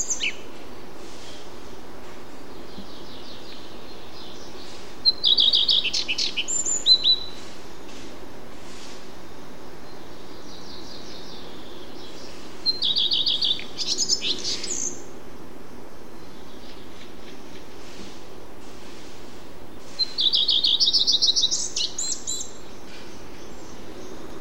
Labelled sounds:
Common Redstart (Phoenicurus phoenicurus)